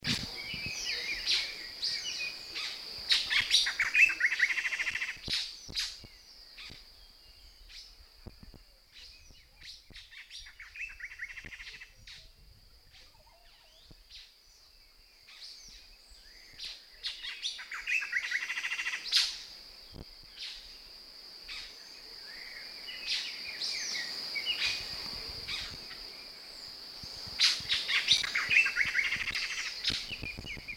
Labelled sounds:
Black-headed Saltator (Saltator atriceps)
- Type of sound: song
- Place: RN Miraflor, Esteli, Nicaragua
- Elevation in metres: 1200
- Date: 2014-07-15 05:30